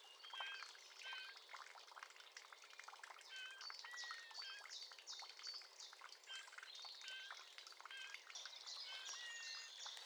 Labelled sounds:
Eurasian Blackcap (Sylvia atricapilla)
- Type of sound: alarm call, call, trumpet call, two males chasing each other
- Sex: male
- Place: Les Bréviaires, Yvelines, Île-de-France, France
- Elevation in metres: 170
- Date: 2019-03-30 07:00